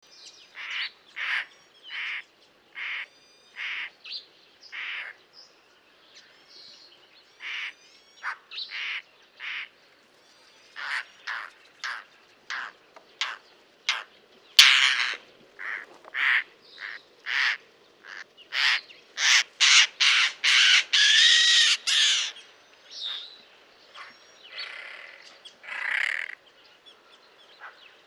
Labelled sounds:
Abyssinian Roller (Coracias abyssinicus)
- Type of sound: flight call
- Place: Fatick, Fatick, Senegal
- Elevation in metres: 0
- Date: 2007-01-31 16:00